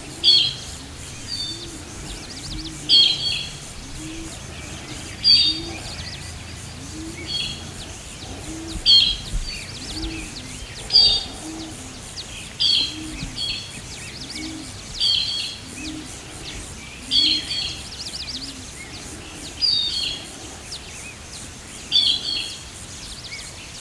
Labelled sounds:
Andean Slaty Thrush (Turdus nigriceps)
- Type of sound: call